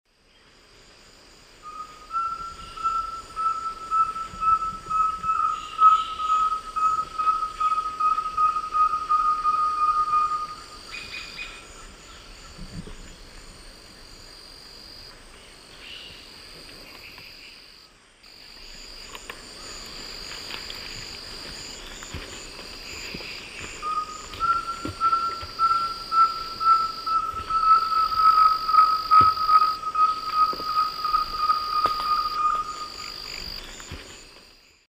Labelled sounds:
Rusty-belted Tapaculo (Liosceles thoracicus)
- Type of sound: call, song
- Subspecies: erithacus
- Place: Sucumbíos: 'Sacha Lodge', n bank Río Napo, Ecuador
- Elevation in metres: 220
- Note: Moore et al. 2013: Bird Sounds of Ecuador DVD 2 birds. Interval halved